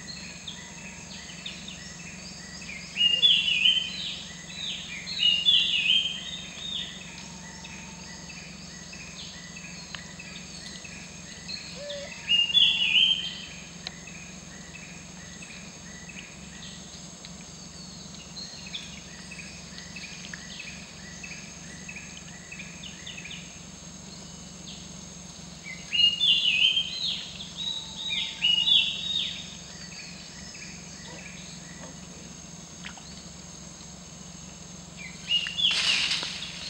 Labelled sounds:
White-chested Babbler (Pellorneum rostratum)
- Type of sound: call, song
- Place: Menanggol tributary, Lower Kinabatangan River, Sabah, Borneo, Malaysia
- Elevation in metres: 20
- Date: 2011-07-04 7:47
- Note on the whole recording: Borneo bird song near the Barefoot Lodge: The habitat was tropical lowland forest alongside the slow moving tributary of the Kinabatangan. At dawn, I was on a river boat tour of this small tributary of the big river. We stopped to watch a monkey. It crossed a fallen tree then leapt into the river 10 m in front of our small river boat. The small outboard motor can be heard in the background. There is brief conversation by a talkative traveller from Denmark. I did not see the birds but I filmed video of this amazing experience. The audio of these beautiful songs were not filtered or altered. I want to acknowledge that Rahmadiyono Widodo and his friend kindly did the IDs for me. He lives in Slemen, Java. Best wishes, Larry at a village in a cluster of Gitxsan villages near the bottom end of the Alaska Panhandle